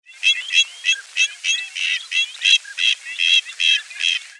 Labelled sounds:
Andean Avocet (Recurvirostra andina)
- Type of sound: song
- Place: PN Los pozuelos, Jujuy, Argentina
- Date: 2005-06-13